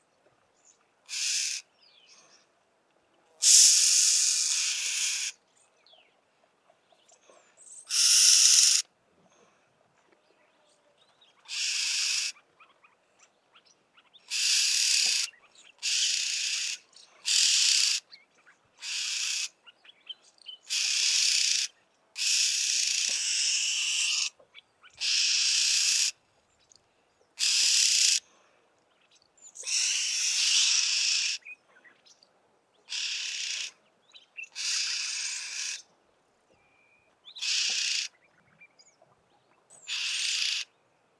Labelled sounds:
Red-billed Oxpecker (Buphagus erythrorynchus)
- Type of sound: call
- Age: adult
- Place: Makana Local Municipality (near Fort Brown), Western District, Eastern Cape, South Africa
- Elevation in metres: 650
- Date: 2022-04-20 12:30
- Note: Calls from about 4 Red-billed Oxpeckers calling from the backs of a herd of cattle near the roadside in autumn